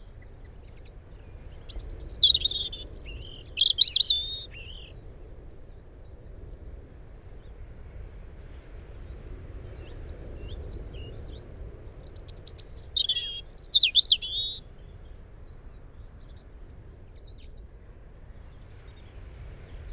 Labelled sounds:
European Robin (Erithacus rubecula)
- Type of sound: song